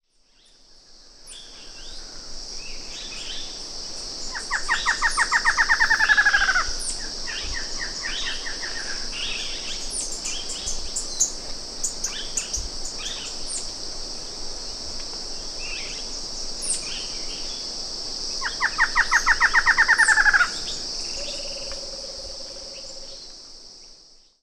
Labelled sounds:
Bar-crested Antshrike (Thamnophilus multistriatus)
- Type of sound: song
- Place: Montezuma Peak Road, Pueblo Rico, Risaralda, W Andes - Tatama National Park, Colombia
- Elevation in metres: 1400